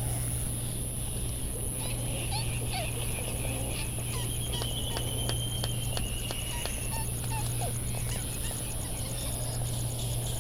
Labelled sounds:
Bonin Petrel (Pterodroma hypoleuca)